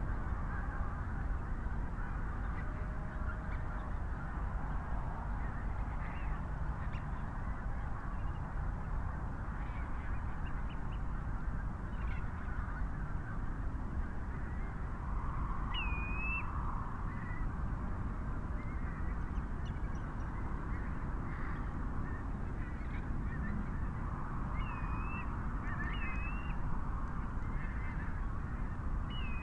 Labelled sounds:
Pink-footed Goose (Anser brachyrhynchus)